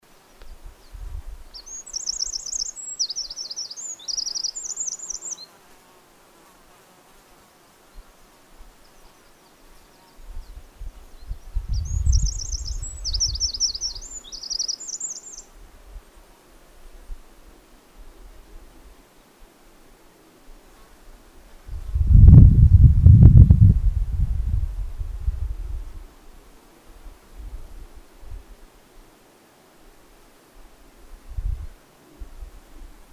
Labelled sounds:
Eurasian Wren (Troglodytes troglodytes)
- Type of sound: song
- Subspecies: taivanus
- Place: Xinyi Township, Nantou County, Taiwan Province, Taiwan
- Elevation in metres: 3700
- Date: 2015-06-30 11:15